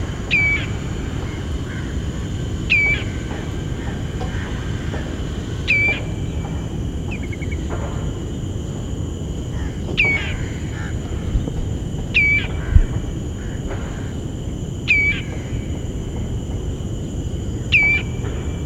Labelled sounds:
Common Redshank (Tringa totanus)
- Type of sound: call
- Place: Sungei Buloh Wetland Reserve, Singapore
- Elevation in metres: 10
- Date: 2021-10-02 09:30